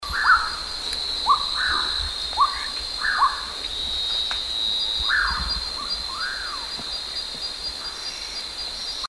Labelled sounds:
Pauraque (Nyctidromus albicollis)
- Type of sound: song
- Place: Tikal National Park, old airstrip, Peten, Guatemala
- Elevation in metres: 240
- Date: 2013-03-11 05:30